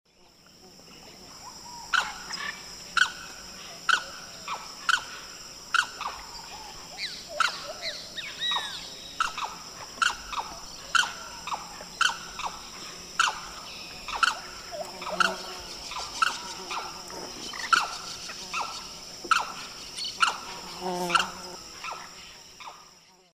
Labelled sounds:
Limpkin (Aramus guarauna)
- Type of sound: call
- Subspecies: guarauna
- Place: Orellana: Laguna Añangu ('Napo Wildlife Center'), s-bank Río Napo, Ecuador
- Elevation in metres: 225